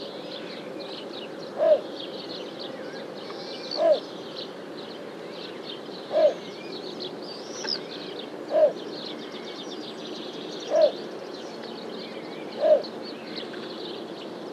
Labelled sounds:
Little Bittern (Ixobrychus minutus)
- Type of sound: song